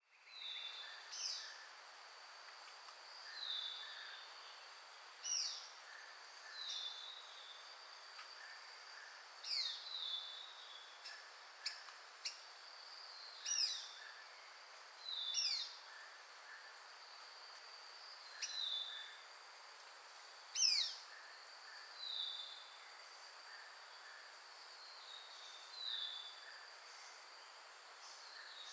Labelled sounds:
Grey-and-buff Woodpecker (Hemicircus concretus)
- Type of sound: call
- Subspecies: sordidus
- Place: San Kala Khiri national park, Thailand
- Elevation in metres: 100
- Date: 2023-05-21 10:30